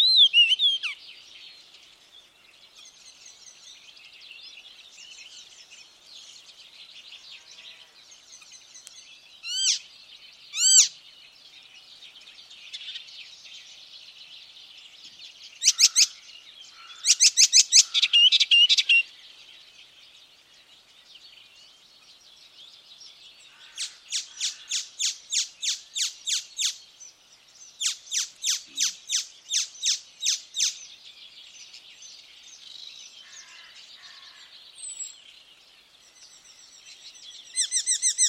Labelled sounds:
Icterine Warbler (Hippolais icterina)
- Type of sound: song